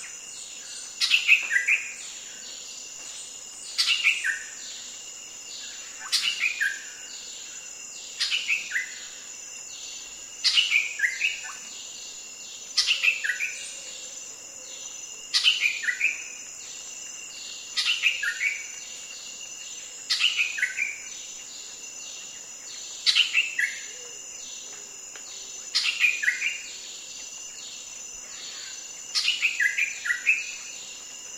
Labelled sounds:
Shining Drongo (Dicrurus atripennis)
- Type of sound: song